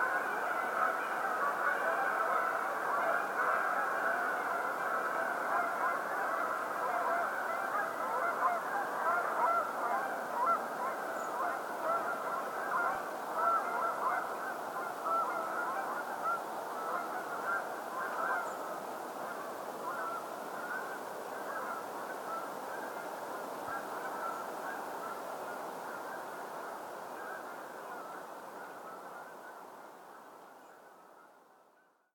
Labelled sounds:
Canada Goose (Branta canadensis)
- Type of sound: flight call